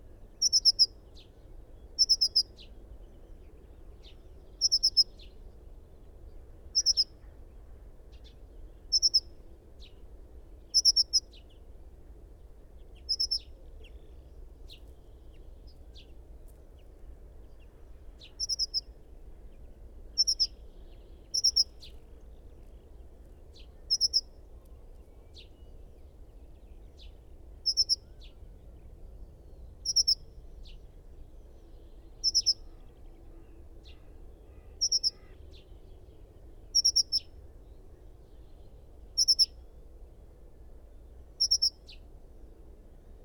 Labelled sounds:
Dunnock (Prunella modularis)
- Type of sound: call